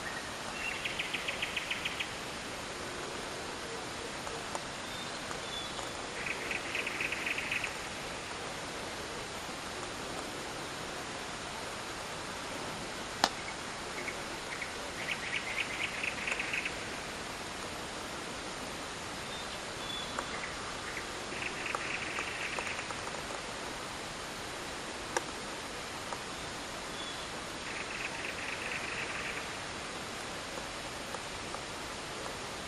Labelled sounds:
Thrush Nightingale (Luscinia luscinia)
- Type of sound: song